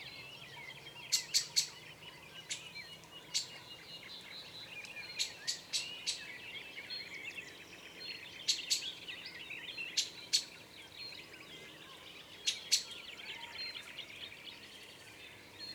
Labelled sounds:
Common Blackbird (Turdus merula)
- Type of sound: evening alarm